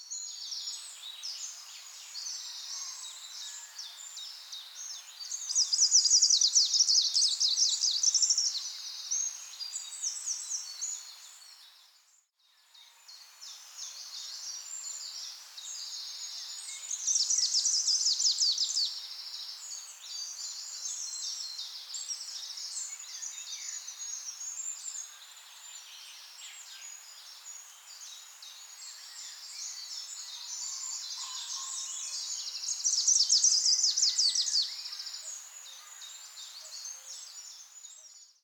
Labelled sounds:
Greenish Warbler (Phylloscopus trochiloides)
- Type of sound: song